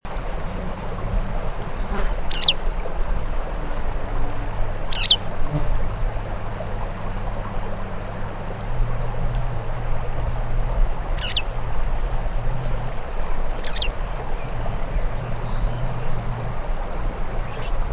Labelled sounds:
White Wagtail (Motacilla alba)
- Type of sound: call, song
- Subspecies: personata
- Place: Dzhabagly village, southern Kazakhstan province, Kazakhstan
- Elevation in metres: 1100
- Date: 2008-06-03 17:02